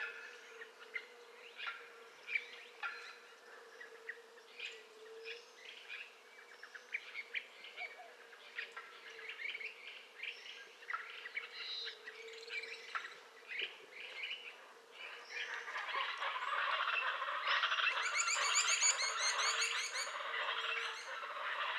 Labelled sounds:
Rufous-bellied Chachalaca (Ortalis wagleri)
- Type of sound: call